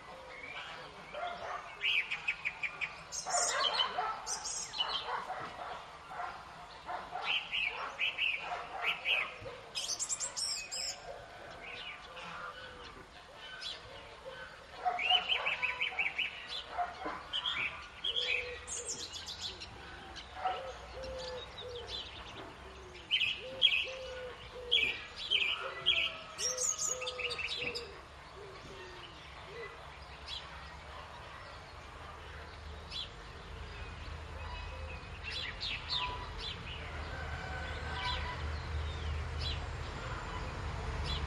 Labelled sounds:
Song Thrush (Turdus philomelos)
- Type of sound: song